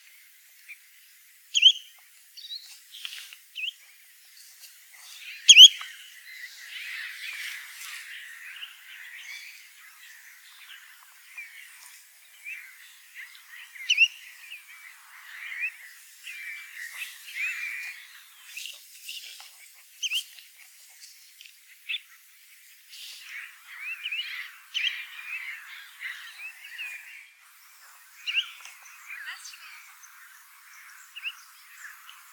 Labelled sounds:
Spotted Redshank (Tringa erythropus)
- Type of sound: flight call
- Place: Lansargues, Hérault, Occitanie, France
- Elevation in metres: 0
- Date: 2017-03-26 17:00